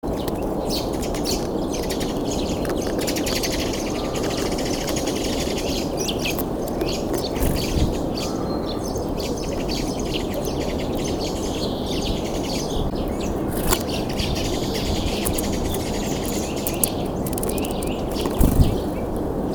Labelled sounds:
Eurasian Tree Sparrow (Passer montanus)
- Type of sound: call, song
- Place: Cheboksary, gorod Cheboksary, Chuvashskaya Respublika, Russian Federation
- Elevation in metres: 70
- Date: 2014-02-26 09:00